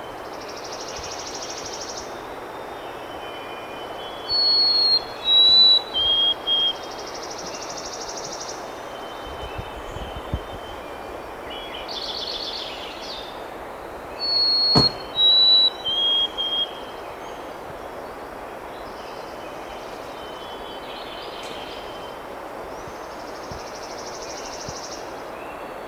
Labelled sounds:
White-throated Sparrow (Zonotrichia albicollis)
- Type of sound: song